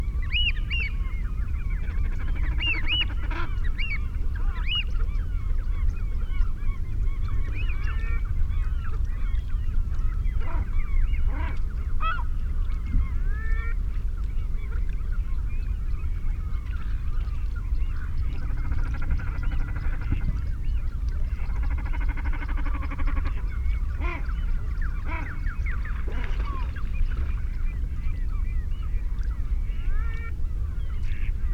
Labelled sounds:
Common Shelduck (Tadorna tadorna)
- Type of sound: call
- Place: Suffolk Coastal District, Suffolk, England, United Kingdom
- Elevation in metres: 0
- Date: 2004-04-11 18:59